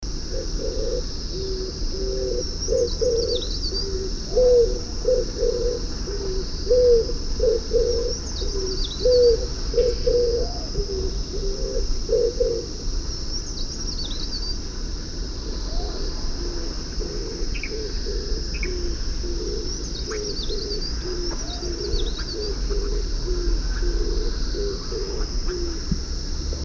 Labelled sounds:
Oriental Turtle Dove (Streptopelia orientalis)
- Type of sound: song
- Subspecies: meena
- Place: Yongkola, Trogon Villa, Bhutan
- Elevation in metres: 1600
- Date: 2019-11-15 06:08